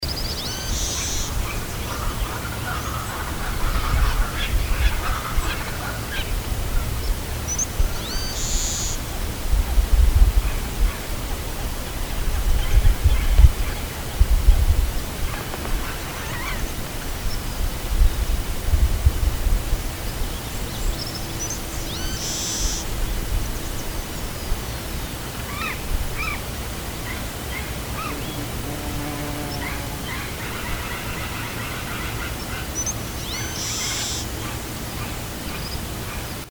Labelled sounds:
Red-breasted Blackbird (Leistes militaris)
- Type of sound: song
- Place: Puerto Lopez, Meta, Colombia
- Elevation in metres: 170
- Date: 2013-03-05 06:00